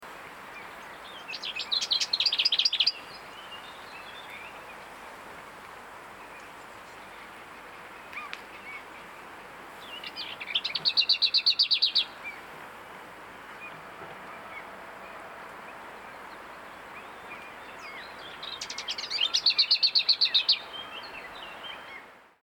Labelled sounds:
Lesser Whitethroat (Curruca curruca)
- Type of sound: song
- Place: Hamburg, Hamburg, Germany
- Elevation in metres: 10
- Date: 2017-04-16 13:30